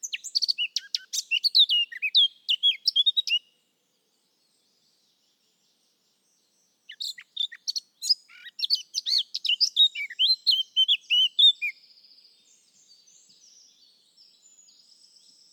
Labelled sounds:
Eurasian Blackcap (Sylvia atricapilla)